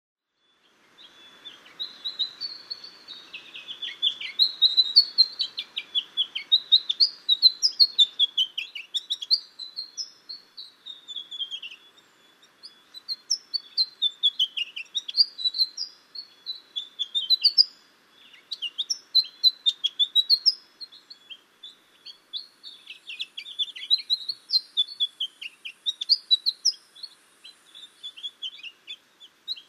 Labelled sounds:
Amethyst Sunbird (Chalcomitra amethystina)
- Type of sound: song
- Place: Oribi gorge, Kwazulu-Natal, South Africa
- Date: 2014-10-30 16:00